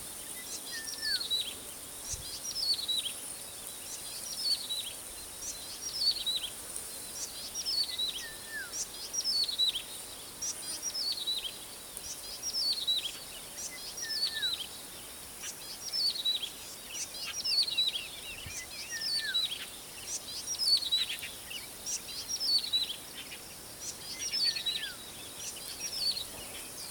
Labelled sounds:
Yellow-bellied Prinia (Prinia flaviventris)
- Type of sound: song
- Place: Taitung City, Taitung County, Taiwan
- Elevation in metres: 0
- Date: 2022-05-12 11:30